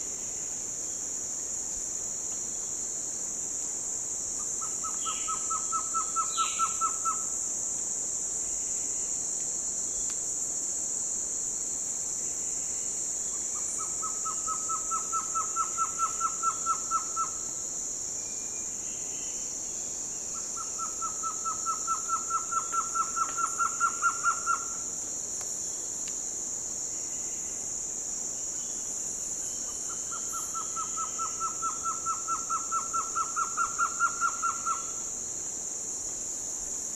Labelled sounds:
Blue-crowned Trogon (Trogon curucui)
- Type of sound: song